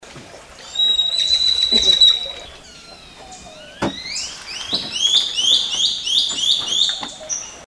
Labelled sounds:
Great-tailed Grackle (Quiscalus mexicanus)
- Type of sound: song
- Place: La Ensenada, Costa Rica
- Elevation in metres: 10
- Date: 2014-01-15 09:00